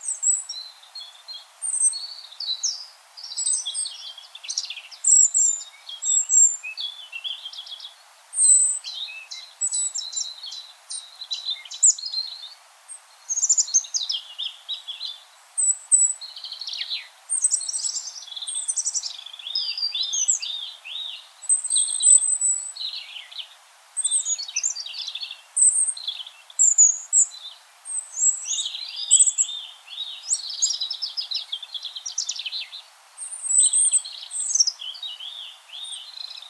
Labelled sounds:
European Robin (Erithacus rubecula)